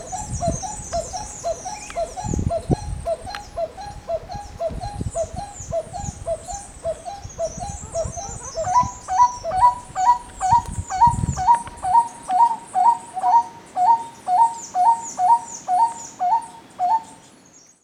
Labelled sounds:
Black-eared Wood Quail (Odontophorus melanotis)
- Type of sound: call
- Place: Altos de Maria, El Valle, Panama
- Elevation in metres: 1100
- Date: 2014-03-25 08:30